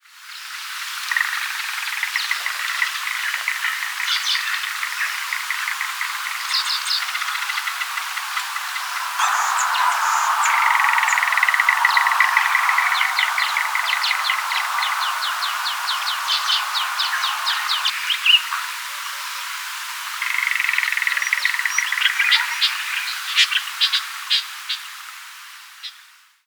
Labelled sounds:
Baillon's Crake (Zapornia pusilla)
- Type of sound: call
- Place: Klerksdorp, Southern DC, North West, South Africa
- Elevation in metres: 1400
- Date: 2019-09-15 16:30
- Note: I am fairly (but not totally), convinced that this is a Baillon's Crake, which would far out of range here. Could anybody help with this? PS After some discussion, feeling is it is Baillon's Crake. As you can see from the map, quite far out of range